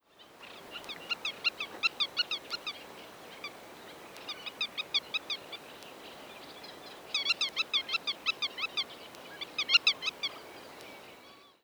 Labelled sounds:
Black-tailed Godwit (Limosa limosa)
- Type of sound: call, song
- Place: Piirumi, Häädemeeste Parish, Pärnu maakond, Estonia
- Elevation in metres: 0
- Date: 2022-05-23 11:30